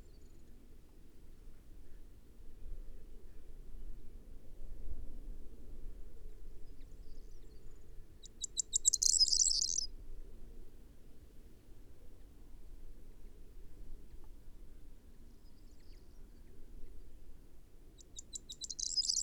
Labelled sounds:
Corn Bunting (Emberiza calandra)
- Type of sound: song